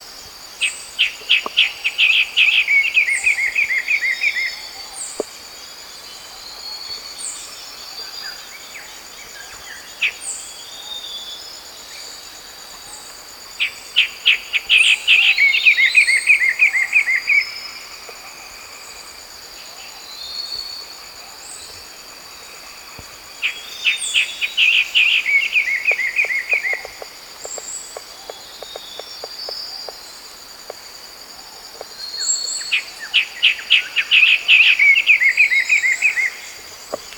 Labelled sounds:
Northern Golden Bulbul (Hypsipetes longirostris)
- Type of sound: call
- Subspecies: longirostris
- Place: North Taliabu, Kepulauan Sula, North Maluku, Indonesia
- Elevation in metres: 1000
- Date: 2013-12-11 11:00